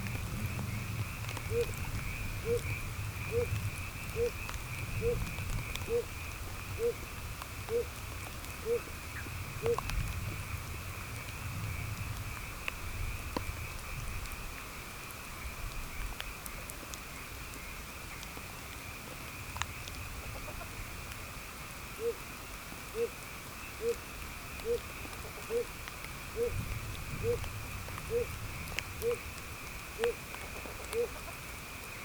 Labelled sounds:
Von Schrenck's Bittern (Ixobrychus eurhythmus)
- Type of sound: song